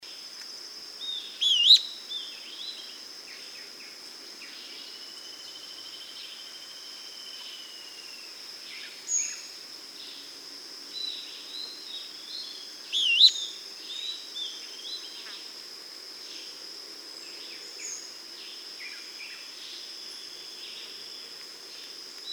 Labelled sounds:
Greenish Elaenia (Myiopagis viridicata)
- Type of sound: song
- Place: PP Urugua-i, Misiones, Argentina
- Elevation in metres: 320
- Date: 2001-11-20 07:06